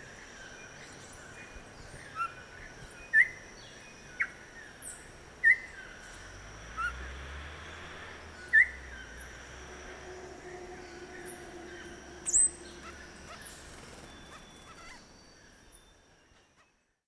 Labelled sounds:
Black-striped Sparrow (Arremonops conirostris)
- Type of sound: song